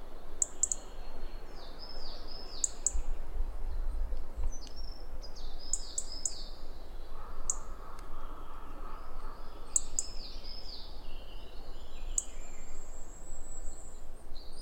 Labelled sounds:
European Robin (Erithacus rubecula)
- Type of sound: alarm call